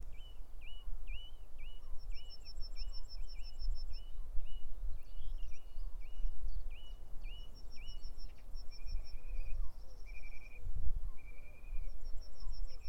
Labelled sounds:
Yellowhammer (Emberiza citrinella)
- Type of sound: song
- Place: Great Britain (near Langton Matravers), Dorset, England, United Kingdom
- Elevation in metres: 0
- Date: 2020-06-19 20:30